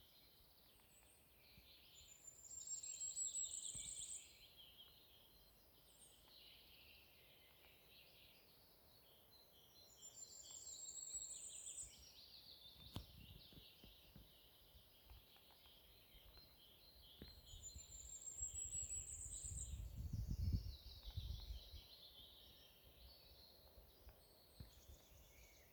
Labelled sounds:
Common Firecrest (Regulus ignicapilla)
- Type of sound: song